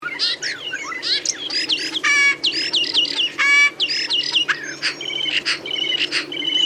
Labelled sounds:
Common Starling (Sturnus vulgaris)
- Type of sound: song
- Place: Bialowieza, Poland
- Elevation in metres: 160
- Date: 2012-04-27
- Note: Imitation of chicken; extract of XC100962